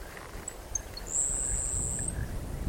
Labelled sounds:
Grasshopper Sparrow (Ammodramus savannarum)
- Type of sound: call
- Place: Camino Rus rus hacia Mábita, Gracias a Dios, Honduras
- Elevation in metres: 110
- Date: 2017-05-09 10:30